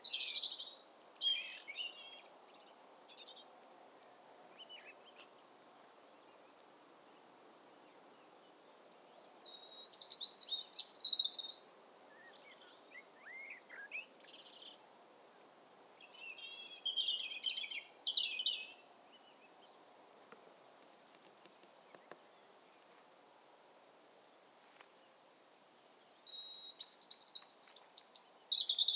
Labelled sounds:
European Robin (Erithacus rubecula)
- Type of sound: song